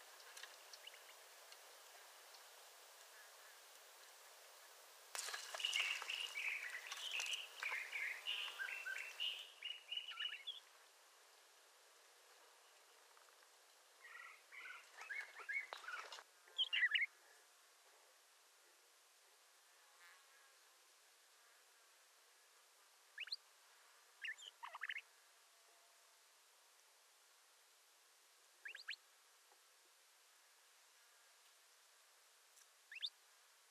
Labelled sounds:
Curve-billed Thrasher (Toxostoma curvirostre)